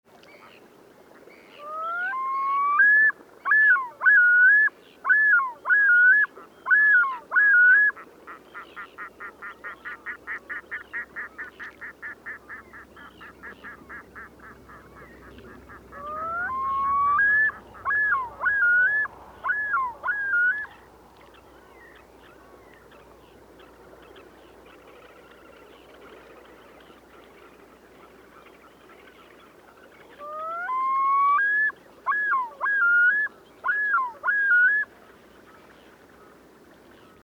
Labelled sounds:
Common Loon (Gavia immer)
- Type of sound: Song
- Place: Mývatn, Iceland
- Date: 2011-05-31 15:54